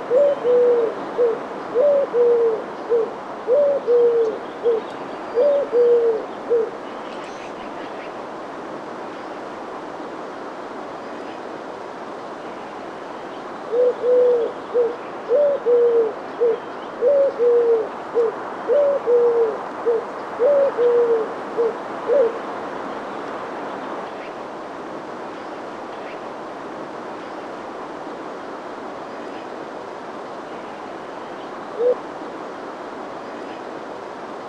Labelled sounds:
Eurasian Collared Dove (Streptopelia decaocto)
- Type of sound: song